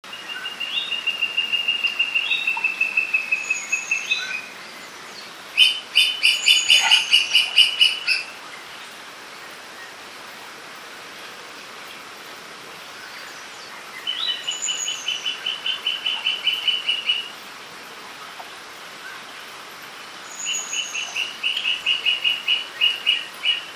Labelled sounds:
Planalto Woodcreeper (Dendrocolaptes platyrostris)
- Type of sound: song
- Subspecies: platyrostris
- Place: Trilha dos Tucanos, Tapirai, São Paulo, Brazil
- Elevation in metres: 750
- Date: 2018-09-09 6:16